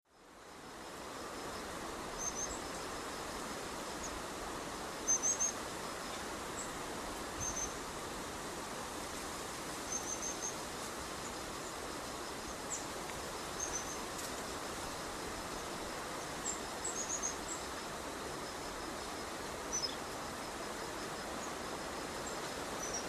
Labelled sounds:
European Crested Tit (Lophophanes cristatus)
- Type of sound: begging call
- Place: Parque do Bom Jesus (near Braga), Braga, Braga, Portugal
- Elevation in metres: 400
- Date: 2020-05-26 9:18